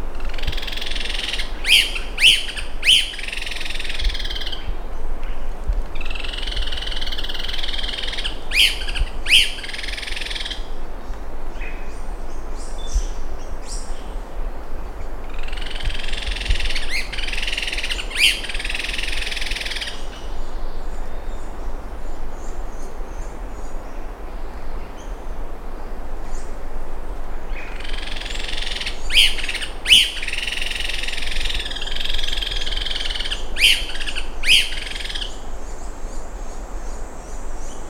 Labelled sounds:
Pale-browed Treehunter (Cichlocolaptes leucophrus)
- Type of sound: song